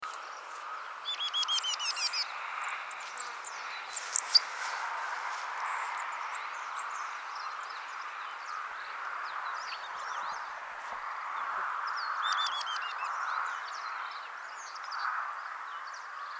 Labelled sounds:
Yellow-mantled Widowbird (Euplectes macroura)
- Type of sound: song
- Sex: male
- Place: Malawi, Lilongwe airport dambo, Central Region
- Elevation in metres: 1220
- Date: 2015-12-04 08:03